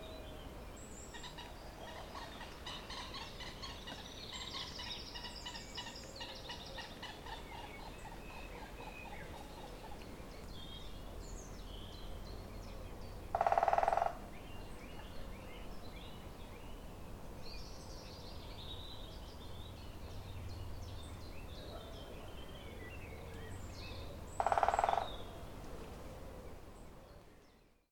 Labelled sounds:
Goldcrest (Regulus regulus)
- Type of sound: call